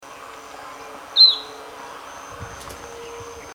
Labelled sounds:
Rufous Casiornis (Casiornis rufus)
- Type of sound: call
- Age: adult
- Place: Poconé, Mato Grosso, Brazil
- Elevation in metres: 120
- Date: 2020-11-02 07:00